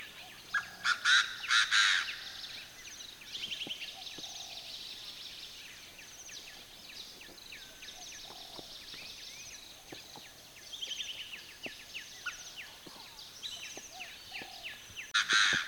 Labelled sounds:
Chinese Francolin (Francolinus pintadeanus)
- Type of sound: call
- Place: Elephant Watching, Kui Buri National Park, Thailand
- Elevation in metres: 150
- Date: 2020-07-03 15:30
- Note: Recorded with my ZOOM H5 Handy recorder, high pass filter with Audacity 2nd Chinese Francolin going back the the exit gate